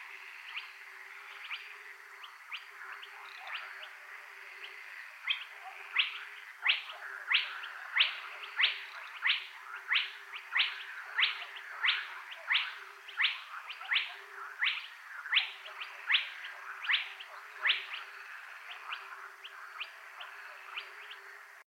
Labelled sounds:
Spotted Crake (Porzana porzana)
- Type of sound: song